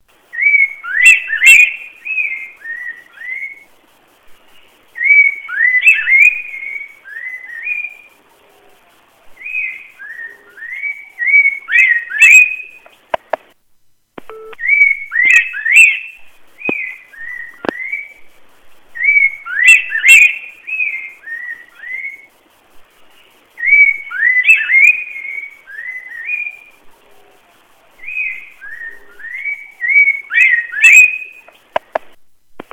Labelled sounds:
Abbott's Babbler (Malacocincla abbotti)
- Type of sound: song
- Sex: female, male
- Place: Khao Yai National Park, Nakhon Ratchasima, Thailand
- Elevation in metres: 750
- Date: 2007-06-06 09:30
- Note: Duet song from a mating pair, male was singing a typical song to encounter another male, while a female was making a chorus with 2 high-pitched notes in the middle of his song